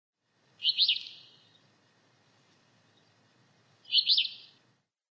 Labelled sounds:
Alder Flycatcher (Empidonax alnorum)
- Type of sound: song
- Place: Algonquin Provincial Park, Ontario, Canada
- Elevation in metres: 50
- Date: 2008-05-28